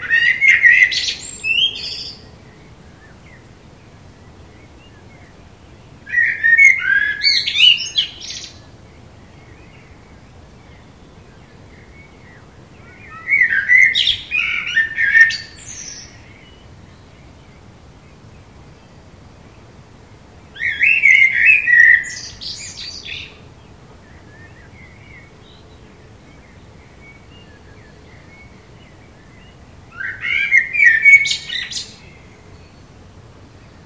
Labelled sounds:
Common Blackbird (Turdus merula)
- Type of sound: song